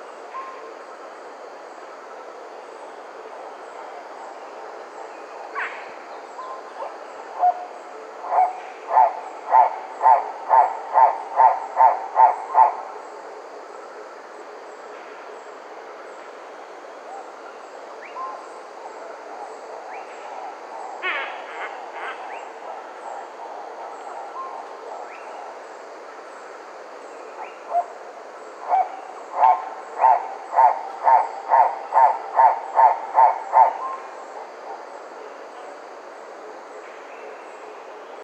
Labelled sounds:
Fischer's Turaco (Tauraco fischeri)
- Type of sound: song